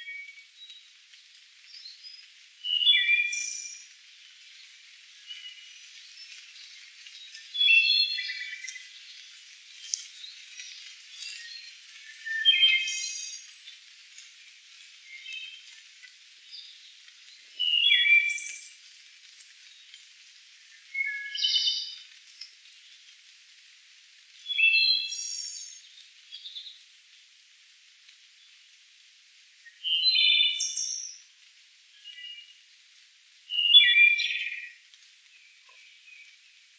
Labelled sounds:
Wood Thrush (Hylocichla mustelina)
- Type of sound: song